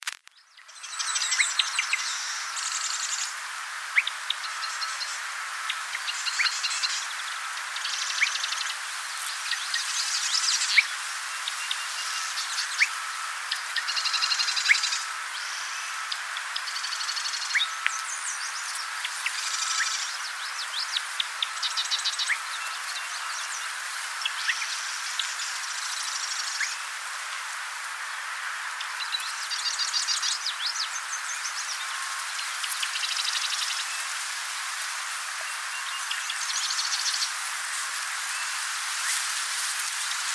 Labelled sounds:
Marsh Wren (Cistothorus palustris)
- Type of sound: song
- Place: Port Coquitlam, Greater Vancouver, British Columbia, Canada
- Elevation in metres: 0
- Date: 2013-06-05 11:00
- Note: Recorded in Colony Farm Regional Park just past the Pumphouse trail branch when heading away from the Millennium Bridge. The rising call every 2 to 3 seconds is probably from a Swainson's Thrush. The Common Yellowthroat calls are at 0:20 and 0:30 roughly. The recording was HP filtered at 1500Hz with 24db roll off. The recording was also normalized